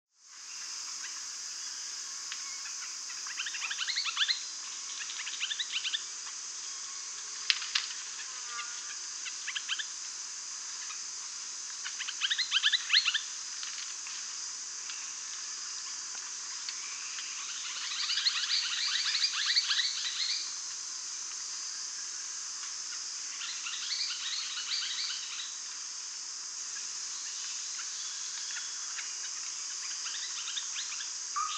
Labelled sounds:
Scarlet Minivet (Pericrocotus speciosus)
- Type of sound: call
- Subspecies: andamanensis
- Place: Mount Harriet NP, South Andaman County, Andaman and Nicobar Islands, India
- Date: 2017-04-23 8:00